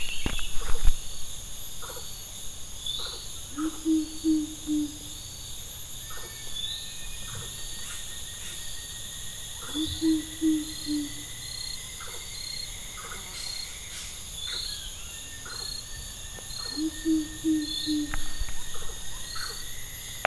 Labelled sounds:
Greater Coucal (Centropus sinensis)
- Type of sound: call
- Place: Taman Negara National Park, Malaysia
- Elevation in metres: 220
- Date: 2019-05-30 07:30